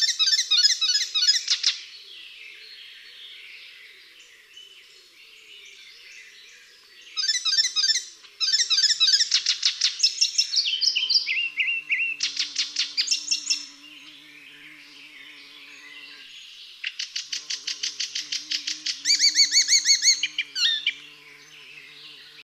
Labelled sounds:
Icterine Warbler (Hippolais icterina)
- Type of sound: song